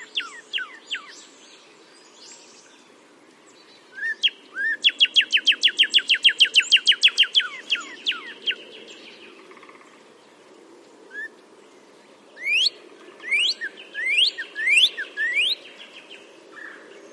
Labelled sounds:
Northern Cardinal (Cardinalis cardinalis)
- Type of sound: song